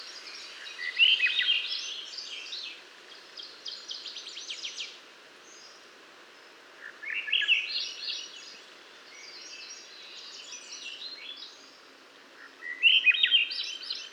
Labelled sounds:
Swainson's Thrush (Catharus ustulatus)
- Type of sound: song
- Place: John Prince Research Forest, Canada
- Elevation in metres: 750
- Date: 2022-06-15 06:30